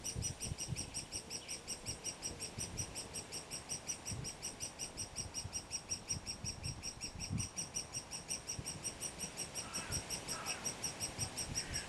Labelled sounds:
Great Spotted Woodpecker (Dendrocopos major)
- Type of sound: begging call, hatchling or nestling
- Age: nestling
- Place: Llangefni, Isle of Anglesey, Wales, United Kingdom
- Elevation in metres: 20
- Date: 2022-05-21 18:30
- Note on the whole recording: Chicks begging constantly from their nest. During the recording both parents visited the nest with food regularly. No modifications to recording. Recorded using a mobile phone